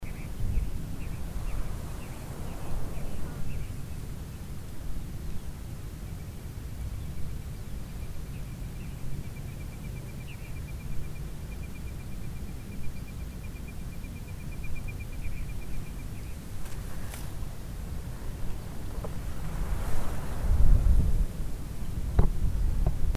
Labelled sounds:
Darwin's Nothura (Nothura darwinii)
- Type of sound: song
- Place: Estancia La Malvina, Santa Rosa, Capital, La Pampa, Argentina
- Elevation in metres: 130
- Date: 2011-11-12 14:30